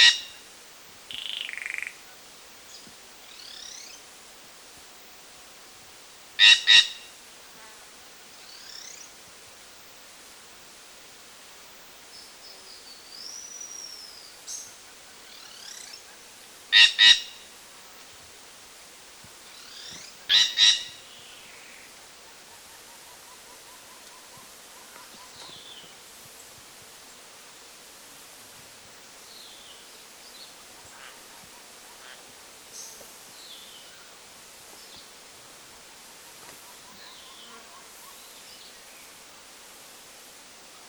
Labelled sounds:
Green Jay (Cyanocorax luxuosus)
- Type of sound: call